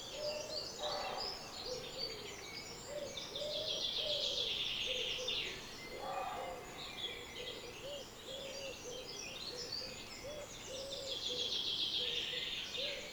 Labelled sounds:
Stock Dove (Columba oenas)
- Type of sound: song